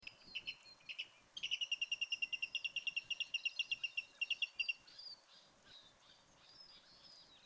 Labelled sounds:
Virginia Rail (Rallus limicola)
- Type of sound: call, song
- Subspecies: friedmanni
- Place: Localidad Ciénegas del Lerma, Texcalyacac, Mexico
- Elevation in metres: 2600
- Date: 2021-10-10 18:30